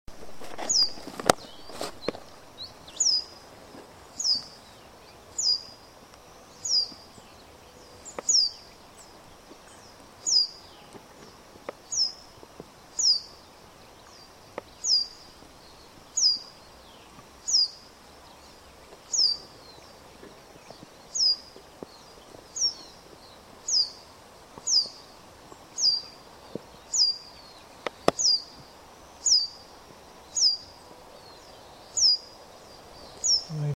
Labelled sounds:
Striated Starling (Aplonis striata)
- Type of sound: call
- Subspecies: striata
- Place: Farino, New Caledonia, France
- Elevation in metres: 260
- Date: 2013-09-10 13:00
- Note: Calling in tall tree by track. This nominate race has a quite different call to Loyalty Is birds. Note this is in New Caledonia, not listed in XC countries so I logged it as France!